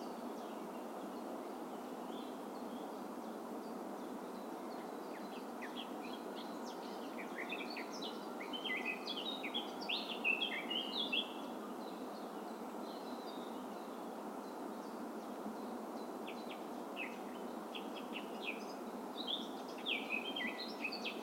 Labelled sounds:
Eurasian Blackcap (Sylvia atricapilla)
- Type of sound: song